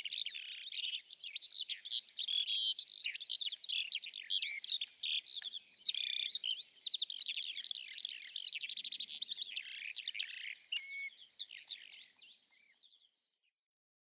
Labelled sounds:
Eurasian Skylark (Alauda arvensis)
- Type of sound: song